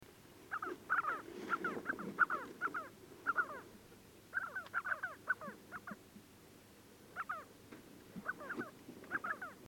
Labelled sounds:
Spotted Sandgrouse (Pterocles senegallus)
- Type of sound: flight call
- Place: Muntasar oasis, Oman
- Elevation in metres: 0
- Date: 2010-01-29 08:30